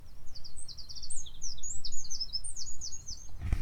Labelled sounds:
Eurasian Wren (Troglodytes troglodytes)
- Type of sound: song
- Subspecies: troglodytes
- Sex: male
- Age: adult
- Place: Behind the hospital Flat Holm, United Kingdom
- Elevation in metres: 30
- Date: 2017-08-13 07:30